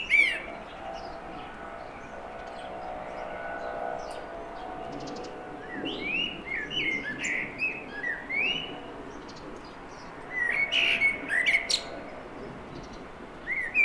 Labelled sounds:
Common Blackbird (Turdus merula)
- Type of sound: song